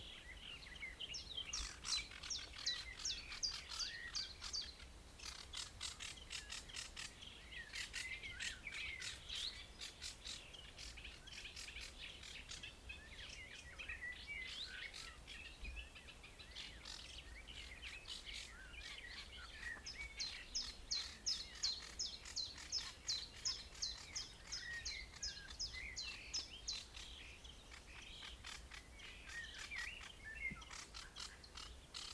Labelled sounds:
Sedge Warbler (Acrocephalus schoenobaenus)
- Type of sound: call
- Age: adult
- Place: Arrondissement de Châlons-en-Champagne (near Belval-en-Argonne), Marne, Grand Est, France
- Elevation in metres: 160
- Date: 2022-06-01 20:38